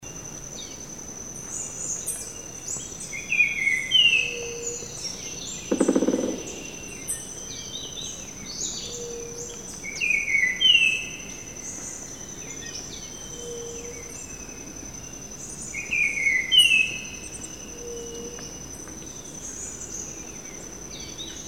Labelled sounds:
Slate-colored Grosbeak (Saltator grossus)
- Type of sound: song
- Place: Pichincha: Río Guaycuyacu, Ecuador
- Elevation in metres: 550
- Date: 2021-08-17 06:46